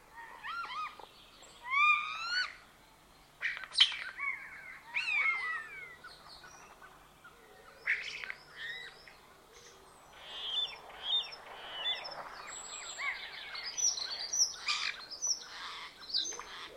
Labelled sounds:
Common Starling (Sturnus vulgaris)
- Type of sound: song